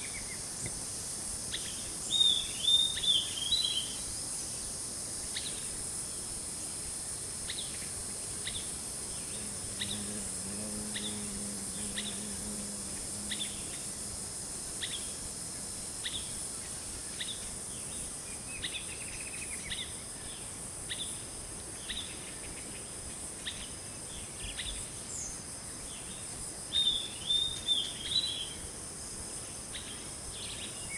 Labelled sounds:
Southern Antpipit (Corythopis delalandi)
- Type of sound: song